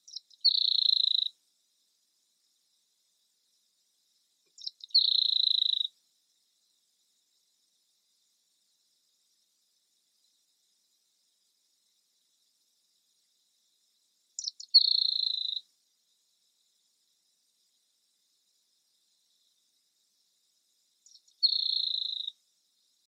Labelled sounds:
Streaked Scrub Warbler (Scotocerca inquieta)